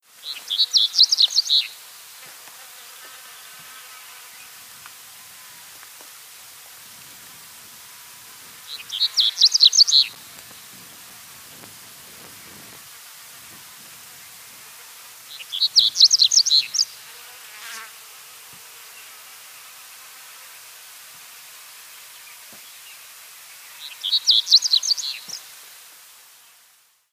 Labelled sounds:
Striolated Bunting (Emberiza striolata)
- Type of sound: song
- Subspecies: striolata
- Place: Geno protected area, Iran
- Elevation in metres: 950
- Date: 2019-04-29 10:30